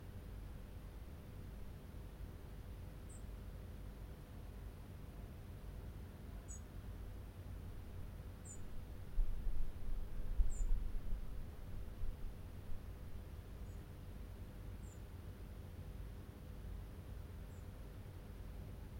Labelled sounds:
European Robin (Erithacus rubecula)
- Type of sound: nocturnal flight call
- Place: Kleve (near Weeze), Düsseldorf, Nordrhein-Westfalen, Germany
- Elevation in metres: 30
- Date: 2020-03-19 01:17